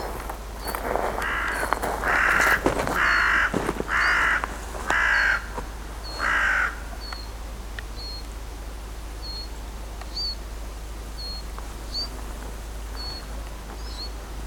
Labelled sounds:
Common Chiffchaff (Phylloscopus collybita)
- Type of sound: call